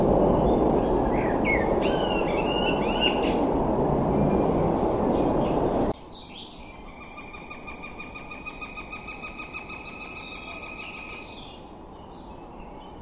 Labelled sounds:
Northern Goshawk (Accipiter gentilis)
- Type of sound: call
- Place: La Flotte, Charente-Maritime, Nouvelle-Aquitaine, France
- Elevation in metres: 0
- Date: 2014-04-25 22:00